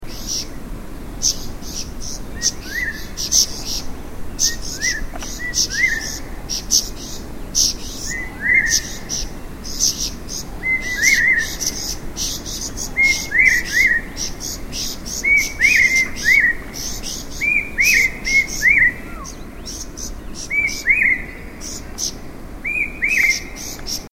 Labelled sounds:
Bhutan Laughingthrush (Trochalopteron imbricatum)
- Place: Shemgang, Bhutan
- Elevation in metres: 1200
- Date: 2011-04-13 18:25